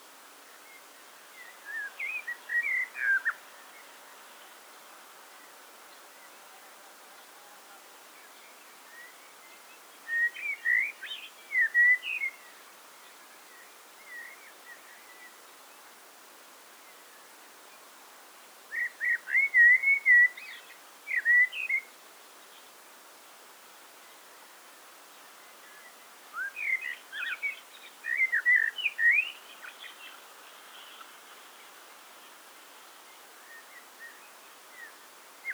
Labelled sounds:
Common Blackbird (Turdus merula)
- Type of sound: song